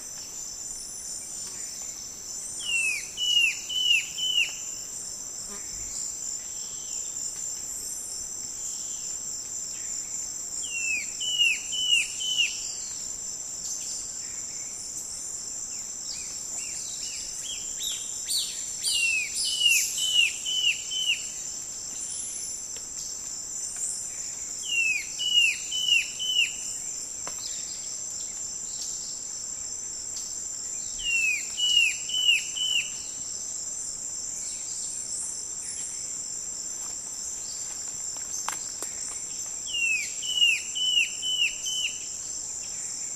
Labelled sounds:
Slate-colored Antbird (Myrmelastes schistaceus)
- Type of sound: song